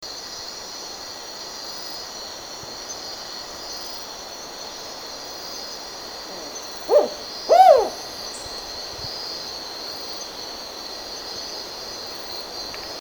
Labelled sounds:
Black-and-white Owl (Strix nigrolineata)
- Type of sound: song
- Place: Arenal Observatory Lodge, Fortuna, Costa Rica
- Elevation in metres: 260
- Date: 2013-02-07 21:00